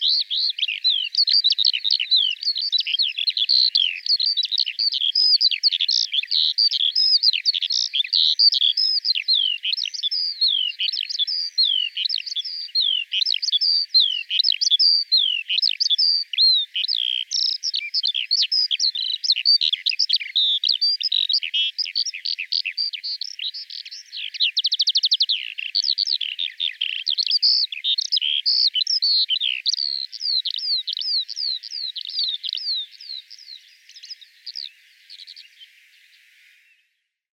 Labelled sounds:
Eurasian Skylark (Alauda arvensis)